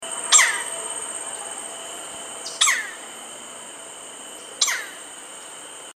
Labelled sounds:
Red-necked Woodpecker (Campephilus rubricollis)
- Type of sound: call
- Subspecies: rubricollis
- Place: Guyana Trail, Bolívar, Venezuela
- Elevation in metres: 170
- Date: 2009-03-25